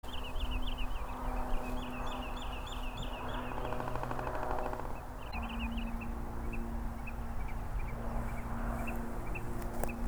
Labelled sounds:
Eurasian Three-toed Woodpecker (Picoides tridactylus)
- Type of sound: drumming
- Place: Surgutsky District, Khanty-Mansiyskiy avtonomnyy okrug, Russian Federation
- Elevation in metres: 80
- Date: 2018-06-02 09:30